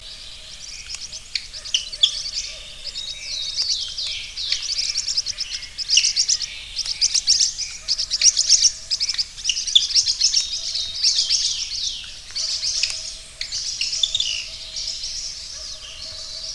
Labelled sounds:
Cobalt-rumped Parrotlet (Forpus xanthopterygius)
- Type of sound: call
- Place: West of Jeremoabo, Bahia, Brazil
- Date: 2004-01-25 07:00
- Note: ID certainty 100%. (Archiv. tape 301 side A track 40 seq. A)